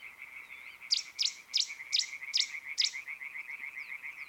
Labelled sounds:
Cetti's Warbler (Cettia cetti)
- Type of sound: song
- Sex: male
- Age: adult
- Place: Port-le-Grand, Somme, Hauts-de-France, France
- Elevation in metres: 10
- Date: 2020-04-08 21:29
- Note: Other song, maybe from the same individual (see XC596572)